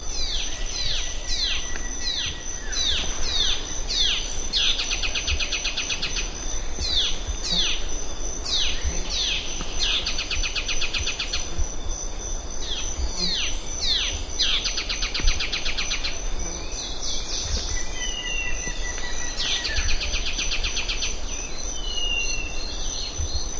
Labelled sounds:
Tawny-faced Gnatwren (Microbates cinereiventris)
- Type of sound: call
- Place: Amazonia Lodge, Alto Madre de Dios, Peru
- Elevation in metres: 600
- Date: 2004-12-04 06:05
- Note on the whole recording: mostly after playback; 1 or 2 birds in understorey flockDistance to observer: 12 m. Perch height: 0.5 m. Tape counter: 817